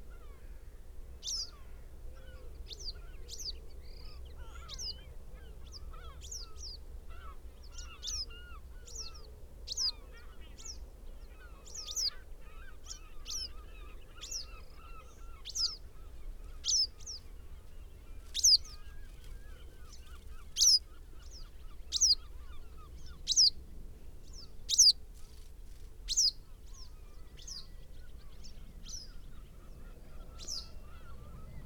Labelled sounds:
Western Yellow Wagtail (Motacilla flava)